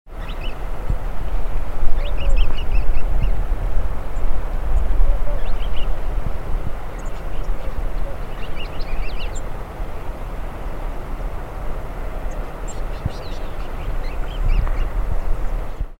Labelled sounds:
Bright-rumped Yellow Finch (Sicalis uropigyalis)
- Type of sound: call
- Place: Layamani area, Japumayo Valley, Cusco, Peru
- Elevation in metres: 4300
- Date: 2009-06-18 9:20
- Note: 3 birds perched